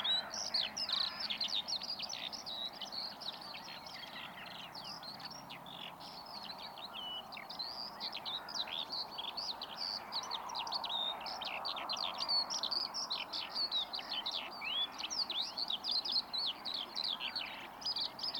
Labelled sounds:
Eurasian Skylark (Alauda arvensis)